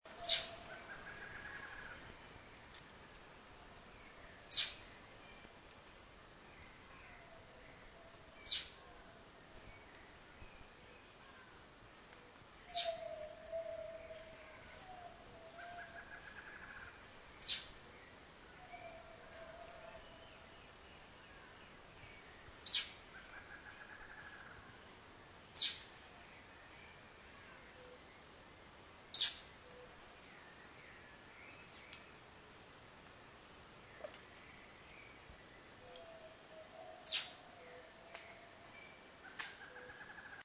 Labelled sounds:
Rufous Gnateater (Conopophaga lineata)
- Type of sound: call
- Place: Road to Remanso, Lençóis, Chapada Diamantina, BA, Brazil
- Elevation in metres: 400
- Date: 2010-01-28 06:27
- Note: After play-back of Conopophaga lineata cearae